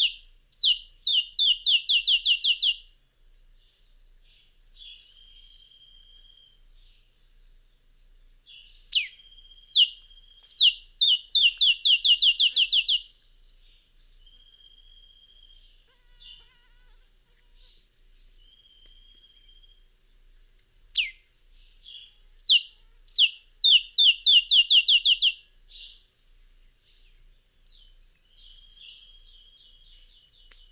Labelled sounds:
Olive Sparrow (Arremonops rufivirgatus)
- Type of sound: song